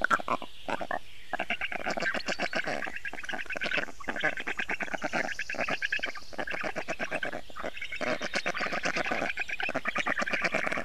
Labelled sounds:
Black Stork (Ciconia nigra)